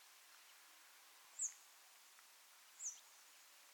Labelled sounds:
Hawfinch (Coccothraustes coccothraustes)
- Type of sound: flight call
- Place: Saint-Mars-d'Outillé, Sarthe, Pays de la Loire, France
- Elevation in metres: 130
- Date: 2020-12-19 15:00